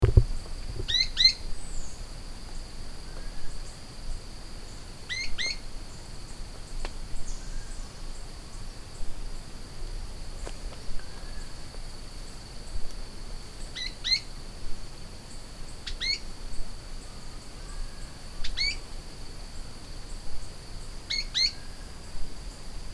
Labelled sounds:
Azara's Spinetail (Synallaxis azarae)
- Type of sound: song
- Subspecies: superciliosa
- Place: Abajo de Aguada del Tigre, PN Calilegua, Jujuy, Argentina
- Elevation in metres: 1300
- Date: 2013-01-25